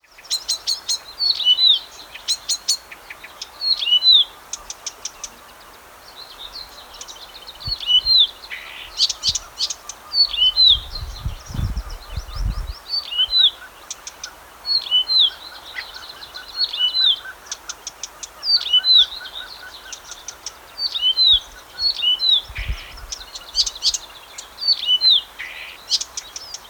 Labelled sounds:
Blyth's Reed Warbler (Acrocephalus dumetorum)
- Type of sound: song
- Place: Björn, Uppland, Sweden
- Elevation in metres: 0
- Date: 2018-05-22 07:29